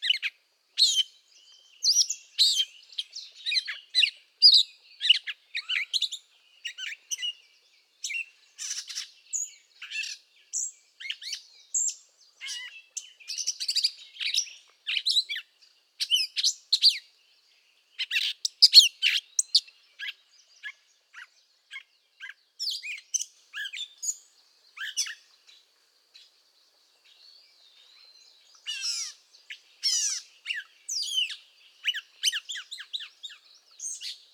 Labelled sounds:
Grey Catbird (Dumetella carolinensis)